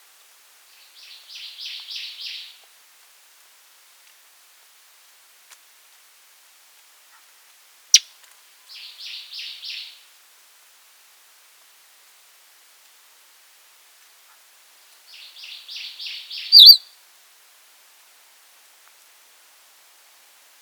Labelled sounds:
Evergreen Forest Warbler (Bradypterus lopezi)